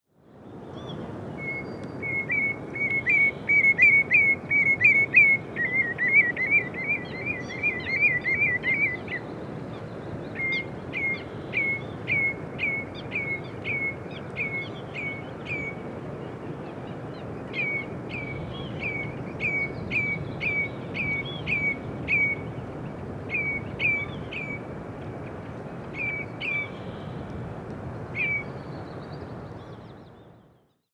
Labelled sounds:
Common Redshank (Tringa totanus)
- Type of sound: call, song
- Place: Storsjödeltat, Ljungdalen Jämtland, Sweden
- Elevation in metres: 550
- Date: 2022-06-02 08:30